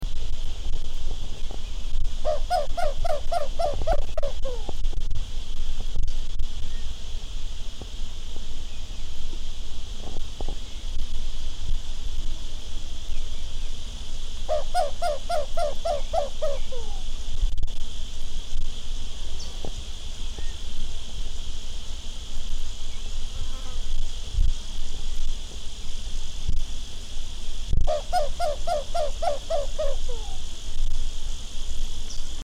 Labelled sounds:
White-throated Tapaculo (Scelorchilus albicollis)
- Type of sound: song
- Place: PN La Campana, Chile
- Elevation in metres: 300
- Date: 2004-11-30 11:00